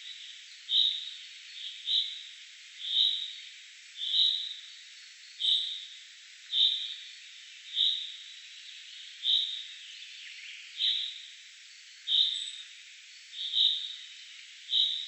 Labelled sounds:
Common Chaffinch (Fringilla coelebs)